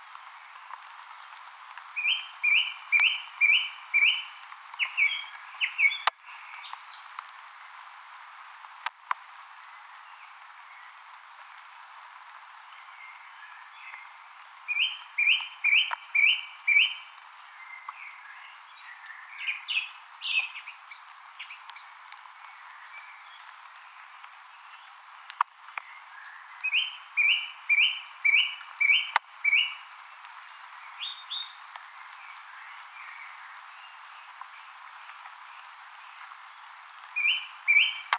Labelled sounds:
Song Thrush (Turdus philomelos)
- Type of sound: song